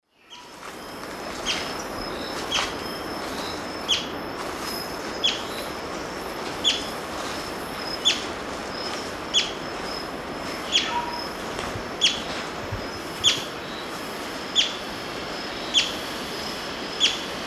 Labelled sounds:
Violet-fronted Brilliant (Heliodoxa leadbeateri)
- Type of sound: song
- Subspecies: sagitta
- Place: Napo: Cascada San Rafael ('Coca Falls'), Ecuador
- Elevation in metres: 1400